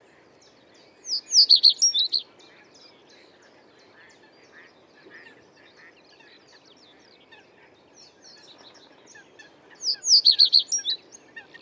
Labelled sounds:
Common Reed Bunting (Emberiza schoeniclus)
- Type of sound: song
- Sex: male
- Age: adult
- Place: Wheldrake Ings NR, York, England, United Kingdom
- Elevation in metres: 10
- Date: 2023-03-21 06:30